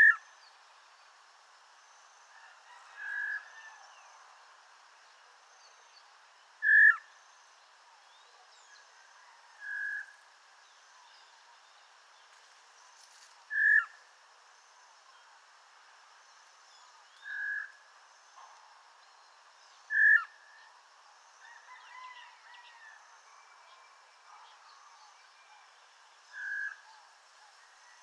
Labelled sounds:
Lesser Ground Cuckoo (Morococcyx erythropygus)